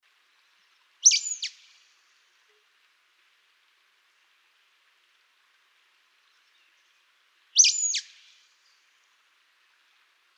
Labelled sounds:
Sulphur-bellied Flycatcher (Myiodynastes luteiventris)
- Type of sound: call, nest site selection interaction calls
- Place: Rucker Canyon, Chiricahua Mountains, United States
- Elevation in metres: 1800
- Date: 2015-05-30 18:51
- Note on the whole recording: calling from 12-15m up in conifers, especially from a location that seems to be the current or likely nest hole, and to be directed to the presumed mate, as though it has to do with endorsing nest site selection, including some high calls and chip series with which I am not very familiar, most vigorously after 4:00; heavy filtering of noisy stream; 1st recording on this date